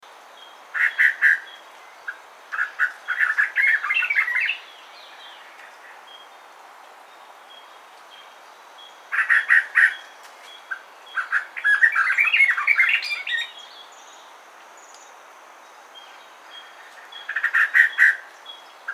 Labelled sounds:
Little Greenbul (Eurillas virens)
- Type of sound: song
- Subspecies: zombensis
- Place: Ruo Gorge, Mt Mulanje, Southern Region, Malawi
- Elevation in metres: 1100
- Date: 2015-12-10 10:17